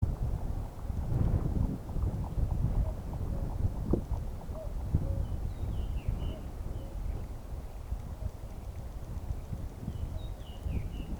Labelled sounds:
Jack Snipe (Lymnocryptes minimus)
- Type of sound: song
- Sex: male
- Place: Purovsky District, Yamalo-Nenets Autonomous Okrug, Russian Federation
- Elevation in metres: 60
- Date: 2018-06-05 01:30